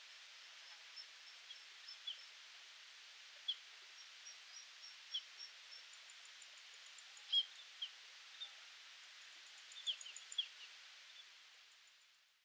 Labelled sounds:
Scaly-breasted Munia (Lonchura punctulata)
- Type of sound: call